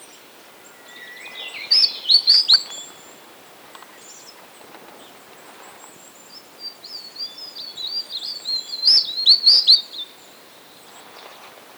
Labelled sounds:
Citrine Canary-flycatcher (Culicicapa helianthea)
- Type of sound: song
- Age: adult
- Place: Luzon; Mt. Polis, Philippines
- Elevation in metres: 1900
- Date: 1985-03-06 07:00
- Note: One in top of tree below the pass